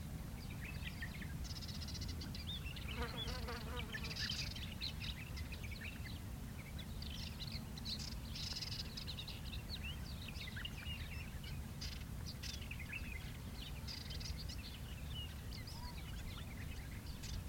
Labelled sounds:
Lesser Whitethroat (Curruca curruca)
- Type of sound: call, subsong
- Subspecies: halimodendri
- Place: Madinatal Umran, Al Ahsa, Eastern Province, Saudi Arabia
- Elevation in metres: 130
- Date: 2020-10-17 07:30